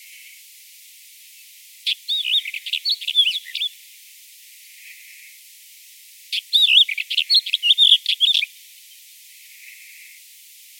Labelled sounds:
Black Wheatear (Oenanthe leucura)
- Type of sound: song
- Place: Castillo Monte Aragon, Huesca, Spain
- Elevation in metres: 600
- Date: 2015-03-06 15:30